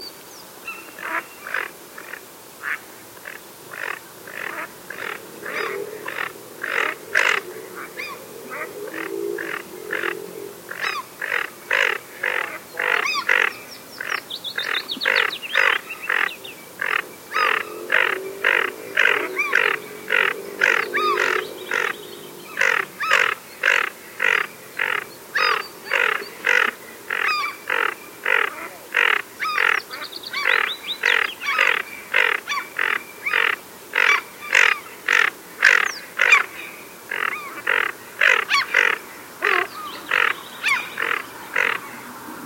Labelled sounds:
Tufted Duck (Aythya fuligula)
- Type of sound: song
- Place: Laugen (Lake), Harstad, Troms og Finnmark, Norway
- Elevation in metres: 20
- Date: 2019-05-30 19:00